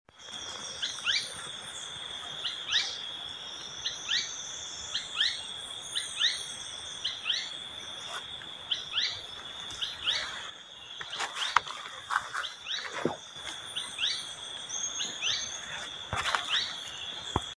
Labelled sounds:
Azara's Spinetail (Synallaxis azarae)
- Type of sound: song
- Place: Parque Chicaque, Cundinamarca, Colombia
- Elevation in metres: 2600
- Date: 2020-05-09 07:30